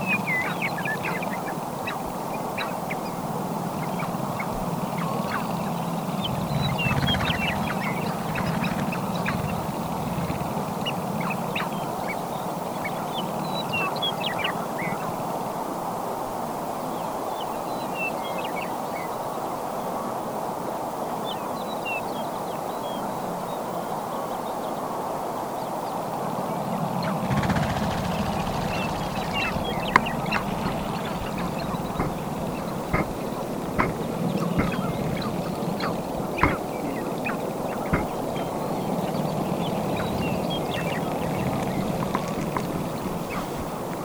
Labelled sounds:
Sharp-tailed Grouse (Tympanuchus phasianellus)
- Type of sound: display at lek